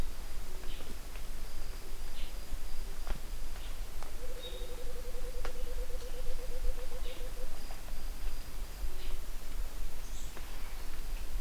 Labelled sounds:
Red-headed Barbet (Eubucco bourcierii)
- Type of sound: song
- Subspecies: aequatorialis
- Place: Distrito Metropolitano de Quito, Pichincha, Parroquia Nanegalito, Nueva Granada, Hacienda Los Yumbos, Ecuador
- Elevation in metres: 1600
- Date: 2023-11-12 07:16